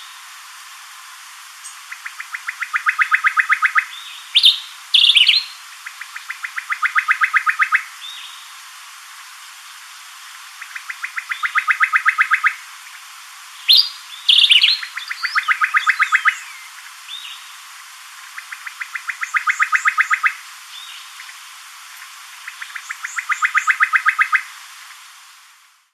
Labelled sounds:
Olive Bushshrike (Chlorophoneus olivaceus)
- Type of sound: song